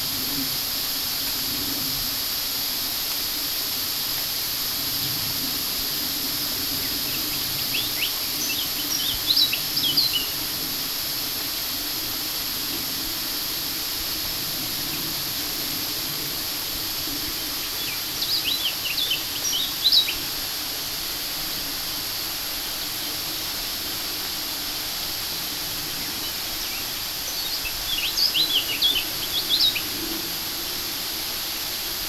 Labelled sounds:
Oya Tabu White-eye (Zosterops crookshanki)
- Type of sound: song